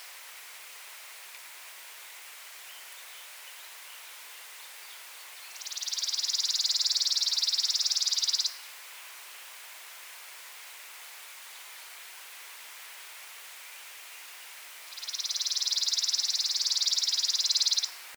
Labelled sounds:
Chipping Sparrow (Spizella passerina)
- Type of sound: song